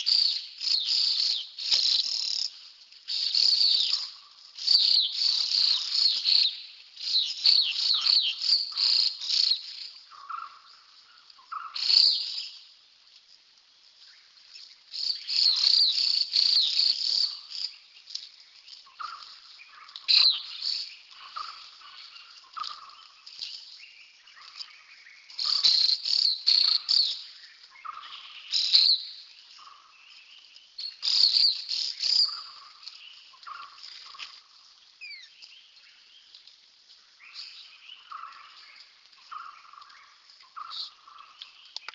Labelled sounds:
Wayanad Laughingthrush (Pterorhinus delesserti)